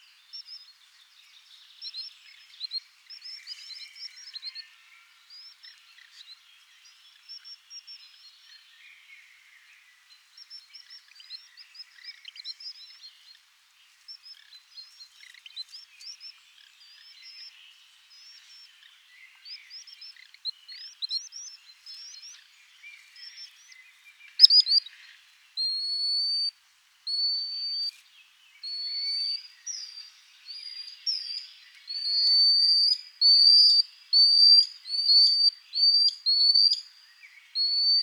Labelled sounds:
Common Sandpiper (Actitis hypoleucos)